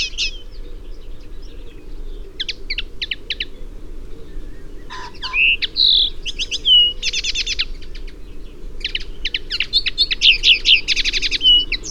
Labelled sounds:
Common Linnet (Linaria cannabina)
- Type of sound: song